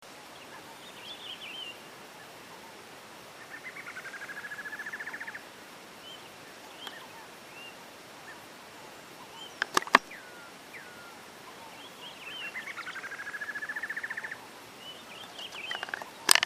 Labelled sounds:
Pectoral Antwren (Herpsilochmus pectoralis)
- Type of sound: song
- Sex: male
- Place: Baixa Grande, Baixa Grande, Bahia, Brazil
- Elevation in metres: 380
- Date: 2015-05-26 07:40
- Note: ID 100% certainty; no filtering; semi-deciduous forest, pasture area, with many types of Cactacea